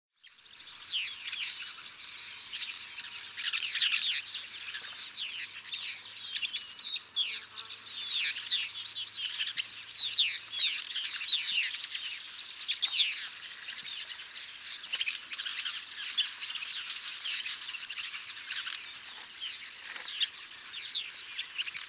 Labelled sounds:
South African Cliff Swallow (Petrochelidon spilodera)
- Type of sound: call
- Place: Wakkerstroom area, Kwazulu-Natal, South Africa
- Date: 2014-11-05 15:00